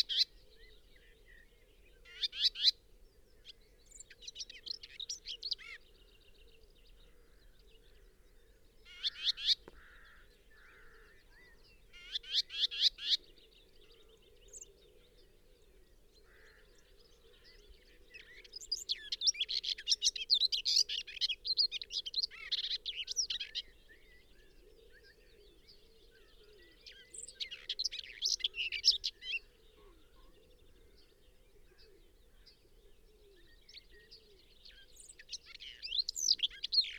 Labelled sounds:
Common Whitethroat (Curruca communis)